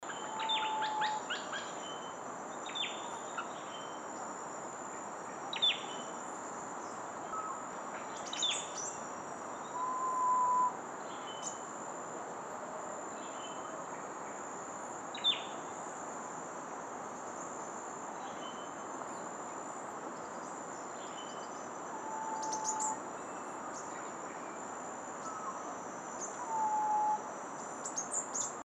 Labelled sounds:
Green Broadbill (Calyptomena viridis)
- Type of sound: call
- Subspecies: siberu
- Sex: male
- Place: North Siberut, Kepulauan Mentawai, West Sumatra, Indonesia
- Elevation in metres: 50
- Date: 2019-08-24 08:06